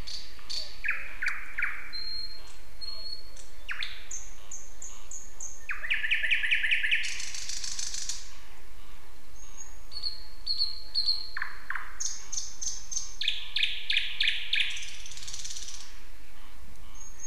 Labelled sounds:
Thrush Nightingale (Luscinia luscinia)
- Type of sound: song